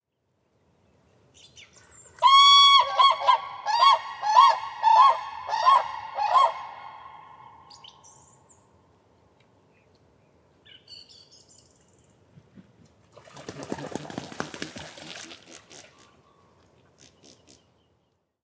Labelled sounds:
Common Crane (Grus grus)
- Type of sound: call
- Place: Kylören, Västerbottens län, Sweden
- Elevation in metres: 0
- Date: 2022-05-07 04:00